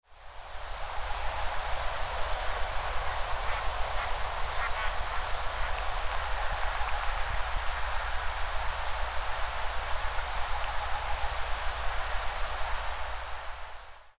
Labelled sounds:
Scissor-tailed Nightjar (Hydropsalis torquata)
- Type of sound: song
- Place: Punta del Este, Maldonado, Uruguay
- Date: 2005-02-16